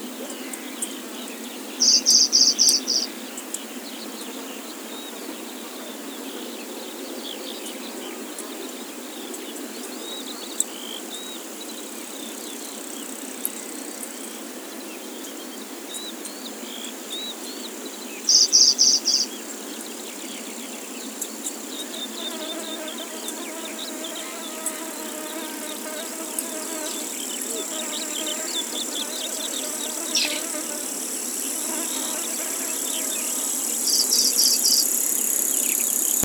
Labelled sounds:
Pallas's Reed Bunting (Emberiza pallasi)